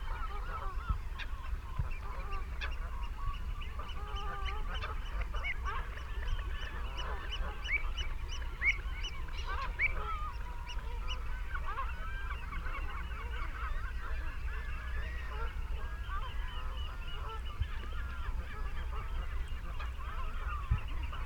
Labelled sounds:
Pied Avocet (Recurvirostra avosetta)
- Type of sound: call